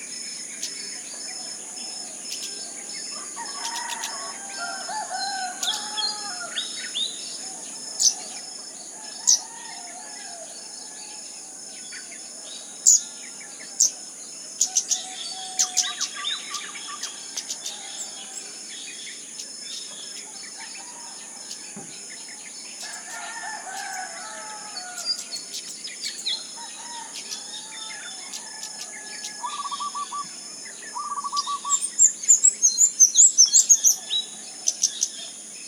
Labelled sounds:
Scarlet-backed Flowerpecker (Dicaeum cruentatum)